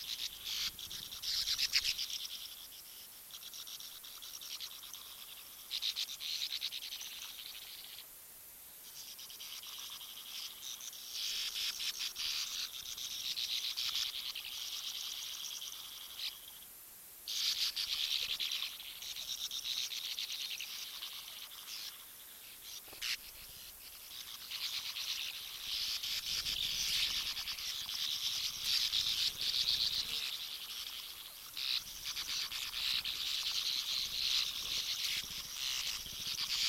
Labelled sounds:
Sand Martin (Riparia riparia)